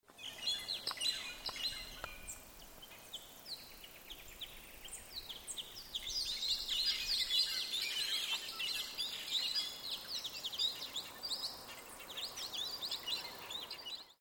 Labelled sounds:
Golden-tufted Mountain Grackle (Macroagelaius imthurni)
- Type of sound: flight call
- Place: La Escalera, Sierra de Lema, Bolívar, Venezuela
- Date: 2008-08-12
- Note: 8 birds in flight